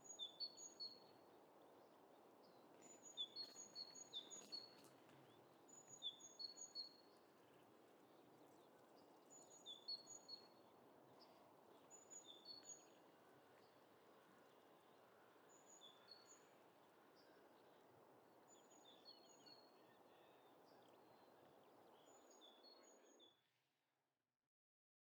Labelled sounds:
Great Tit (Parus major)
- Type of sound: song